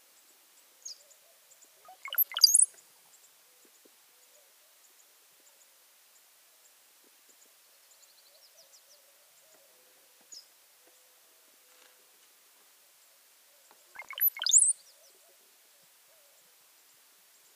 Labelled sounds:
Brown-headed Cowbird (Molothrus ater)
- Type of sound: song